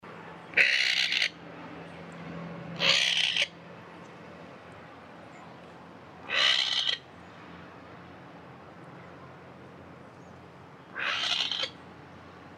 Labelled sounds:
Mangrove Rail (Rallus longirostris)
- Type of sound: call
- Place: Rio Campininha, Itanhaém, São Paulo, Brazil
- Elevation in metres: 0
- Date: 2016-09-30 08:30